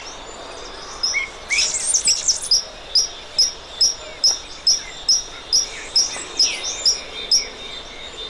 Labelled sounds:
Maracaibo Tody-Flycatcher (Todirostrum viridanum)
- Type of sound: song
- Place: Posada Puente de Piedra, Falcon 0 -, Venezuela
- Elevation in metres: 100
- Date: 1997-07-05 06:00